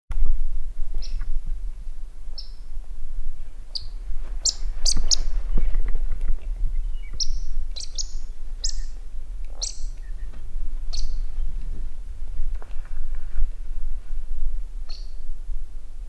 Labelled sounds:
Eurasian Woodcock (Scolopax rusticola)
- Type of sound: call
- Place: Gmina Komańcza, sanocki, Województwo podkarpackie, Poland
- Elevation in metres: 650
- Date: 2018-05-03 20:30